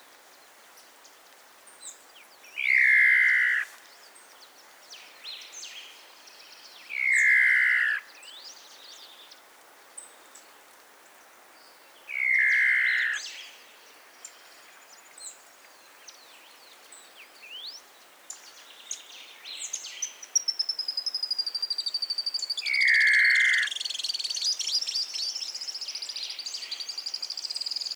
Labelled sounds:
Giant Antshrike (Batara cinerea)
- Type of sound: call